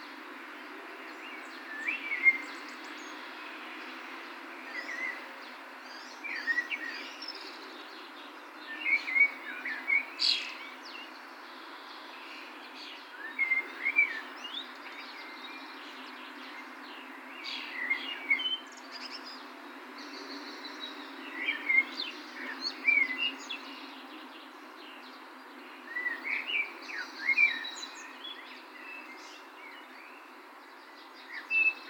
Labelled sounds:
Common Blackbird (Turdus merula)